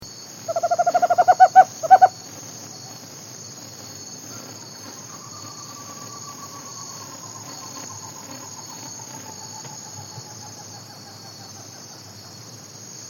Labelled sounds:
Tropical Screech Owl (Megascops choliba)
- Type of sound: call, song
- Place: General location in Beni department, Beni, Bolivia
- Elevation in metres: 125
- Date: 1998-06-16 18:47
- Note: Calls at 20 seconds. LNS #101717